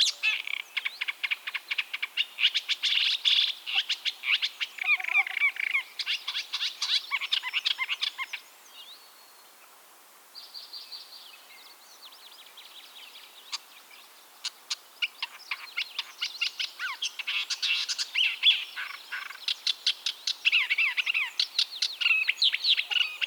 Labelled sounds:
Brown Shrike (Lanius cristatus)
- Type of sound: song